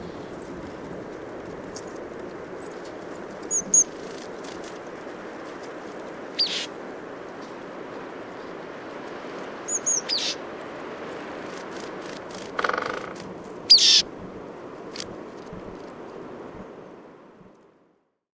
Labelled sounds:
Willow Tit (Poecile montanus)
- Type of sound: call